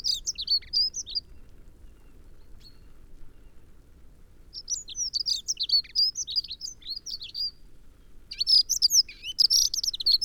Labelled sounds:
Dunnock (Prunella modularis)
- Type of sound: song